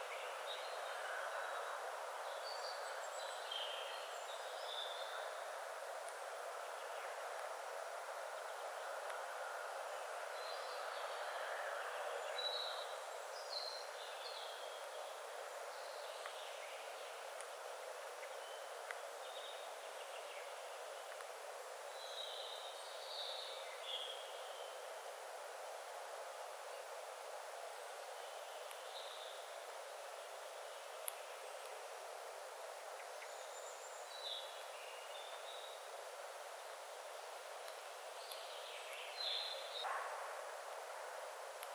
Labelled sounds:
Common Chaffinch (Fringilla coelebs)